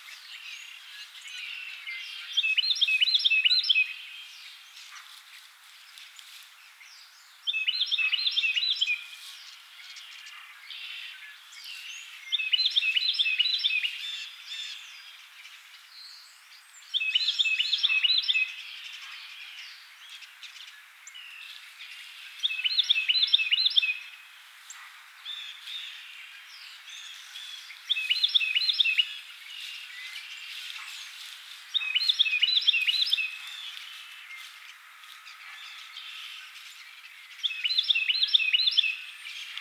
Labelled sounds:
Carolina Wren (Thryothorus ludovicianus)
- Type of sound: song